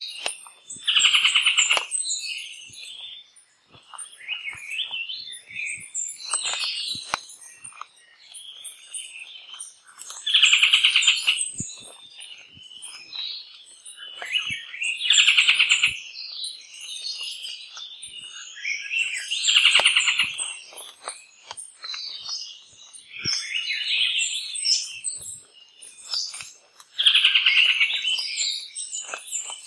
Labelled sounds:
Buff-throated Foliage-gleaner (Automolus ochrolaemus)
- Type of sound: call
- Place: Wilson Botanical Garden, Las Cruces, Puntaneras, Costa Rica
- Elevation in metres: 1200
- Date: 2014-03-25 05:30